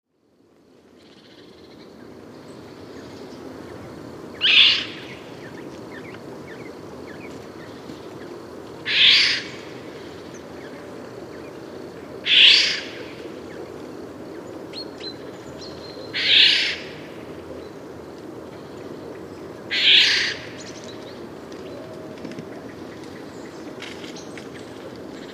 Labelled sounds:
Eurasian Golden Oriole (Oriolus oriolus)
- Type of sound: call
- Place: Germany Viernheimer Heide, Germany
- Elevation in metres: 98
- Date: 2010-08-13 16:00